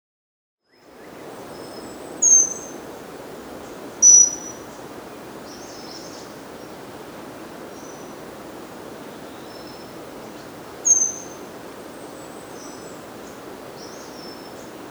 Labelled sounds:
Pygmy Cupwing (Pnoepyga pusilla)
- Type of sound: song
- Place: Saisema monastery, lower Apsuwa valley, Sankhuwasabha (near Yaphu), Koshi, Eastern Development Region, Nepal
- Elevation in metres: 2400
- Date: 1990-04-05 09:00